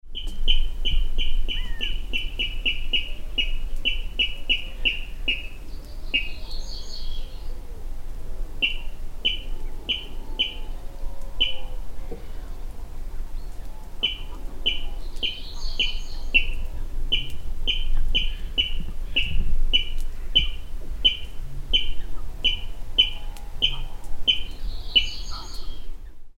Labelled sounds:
Water Rail (Rallus aquaticus)
- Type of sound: call
- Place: Han Vejle, Fjerritslev, North Jylland, Denmark
- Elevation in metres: 0
- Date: 2009-03-29 19:43